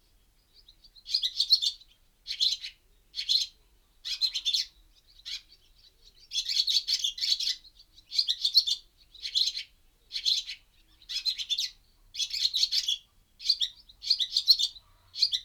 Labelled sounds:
Barn Swallow (Hirundo rustica)
- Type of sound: song